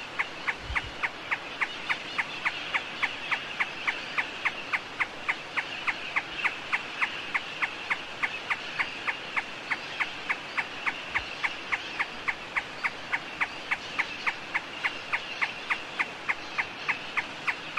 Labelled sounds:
Rufous-vented Tapaculo (Scytalopus femoralis)
- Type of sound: song